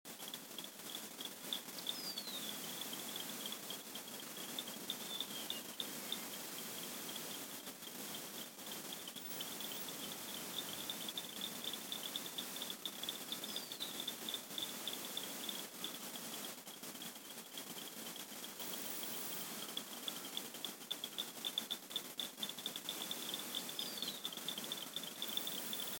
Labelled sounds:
White-tailed Nightjar (Hydropsalis cayennensis)
- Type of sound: call
- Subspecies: aperta
- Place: Tumbabiro (near Parroquia de Tumbabiro), San Miguel de Urcuqui, Imbabura, Ecuador
- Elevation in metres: 2100
- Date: 2021-01-24 21:30